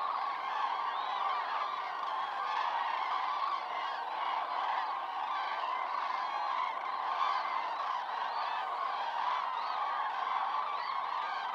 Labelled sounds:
Common Crane (Grus grus)